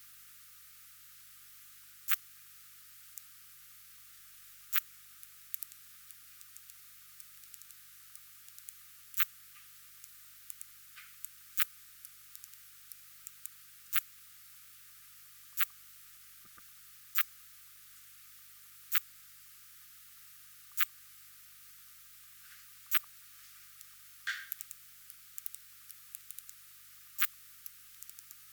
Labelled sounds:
Sickle-bearing Bush-cricket (Phaneroptera falcata)
- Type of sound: calling song